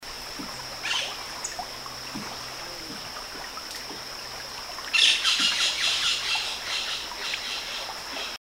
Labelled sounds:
Orange-fronted Parakeet (Eupsittula canicularis)
- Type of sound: call
- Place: La Ensenada, Costa Rica
- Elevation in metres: 10
- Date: 2014-01-15 09:00